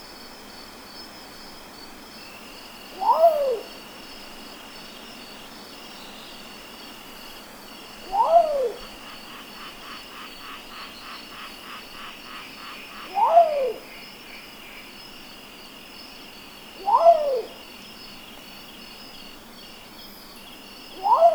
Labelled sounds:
Long-tailed Potoo (Nyctibius aethereus)
- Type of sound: canto